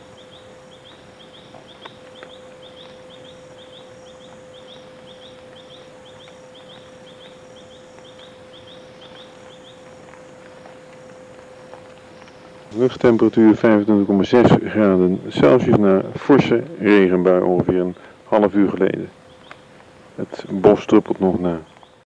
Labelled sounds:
Brilliant-thighed Poison Frog (Allobates femoralis)
- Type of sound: kilometer east of Rio Branco ?